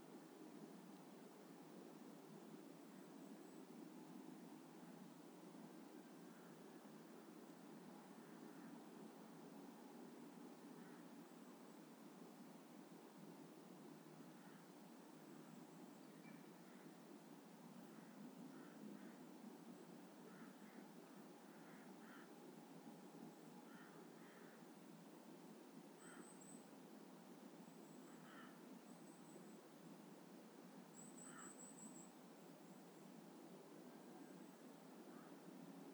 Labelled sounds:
Goldcrest (Regulus regulus)
- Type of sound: call